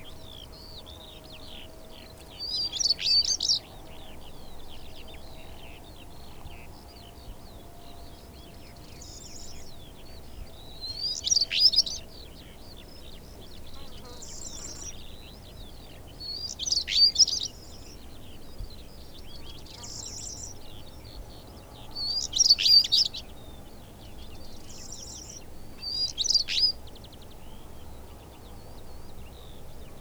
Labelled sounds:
European Stonechat (Saxicola rubicola)
- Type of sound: song